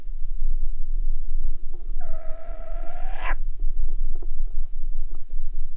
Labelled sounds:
Short-eared Owl (Asio flammeus)
- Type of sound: call
- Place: Biebrza, Bagno Ławki (Ławki Swamp), Lower Biebrza Basin, Długa Luka, Poland
- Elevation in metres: 100
- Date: 2020-06-24 03:20